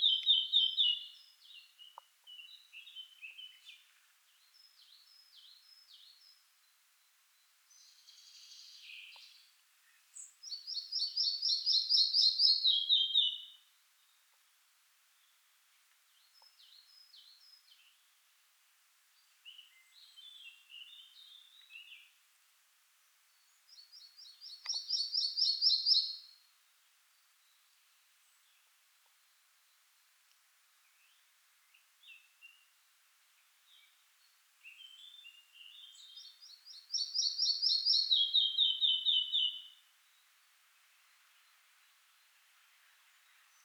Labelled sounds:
Red-breasted Flycatcher (Ficedula parva)
- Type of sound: song